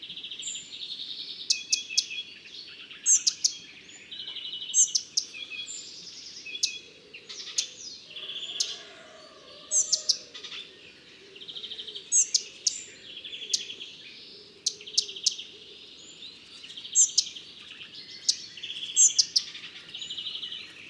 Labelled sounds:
Spotted Flycatcher (Muscicapa striata)
- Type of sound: call
- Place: Penderi, Valles pagasts, Latvia
- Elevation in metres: 40
- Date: 2006-07-02 05:09